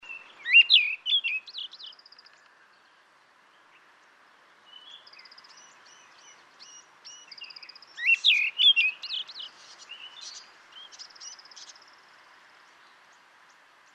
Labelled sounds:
Kurrichane Thrush (Turdus libonyana)
- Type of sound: song
- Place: Mkhuze Game Reserve, Kwazulu-Natal, South Africa
- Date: 2014-11-04 09:00